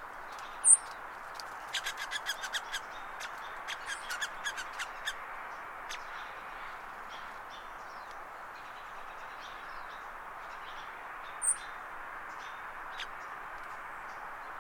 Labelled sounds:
Sooty Fox Sparrow (Passerella unalaschcensis)